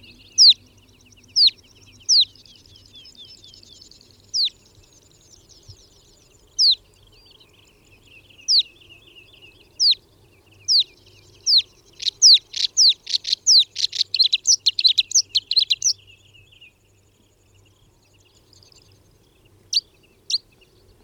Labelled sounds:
Bluethroat (Luscinia svecica)
- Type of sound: song
- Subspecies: svecica
- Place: Ugolnye Kopi, Anadyrskiy rayon, Chukotskiy, Russian Federation
- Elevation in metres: 20
- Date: 2017-06-07 09:00